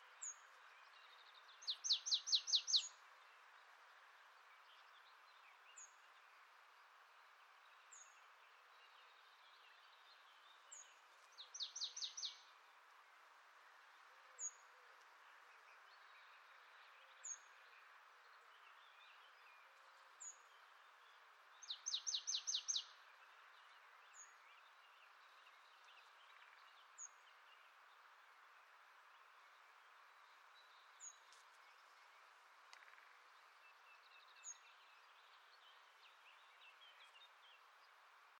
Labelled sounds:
Marsh Tit (Poecile palustris)